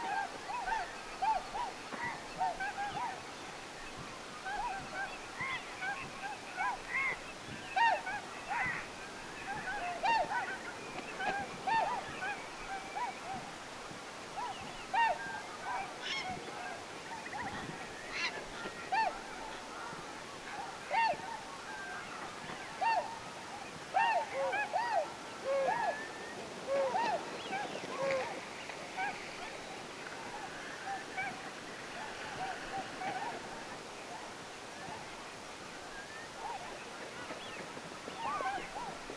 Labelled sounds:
Tundra Swan (Cygnus columbianus)
- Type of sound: nocturnal flight call